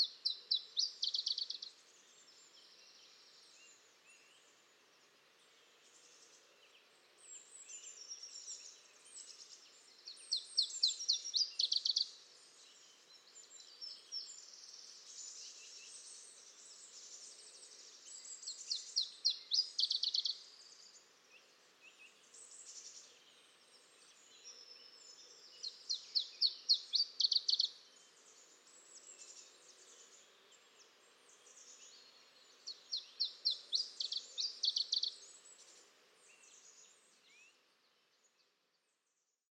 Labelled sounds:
Iberian Chiffchaff (Phylloscopus ibericus)
- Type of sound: song